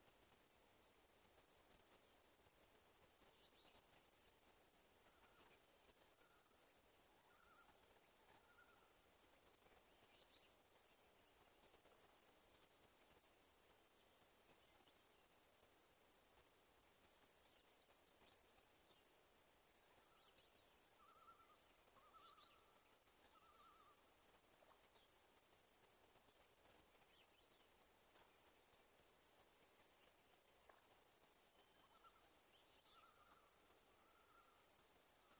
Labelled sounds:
Common Loon (Gavia immer)
- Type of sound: call
- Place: Nutuvukti Lake North, Alaska, United States
- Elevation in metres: 206
- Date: 2014-07-03